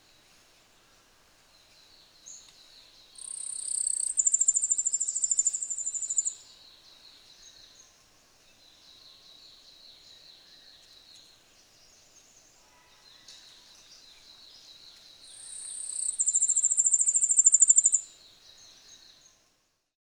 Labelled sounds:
Lemon-rumped Warbler (Phylloscopus chloronotus)